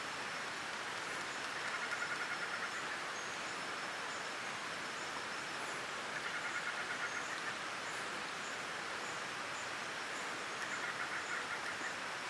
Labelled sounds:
Planalto Slaty Antshrike (Thamnophilus pelzelni)
- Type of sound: call
- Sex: male
- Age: adult
- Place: Monte Alegre, Comunidade Tinguizal Kalunga, Goiás, Brazil
- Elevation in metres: 460
- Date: 2023-03-25 6:43
- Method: in the hand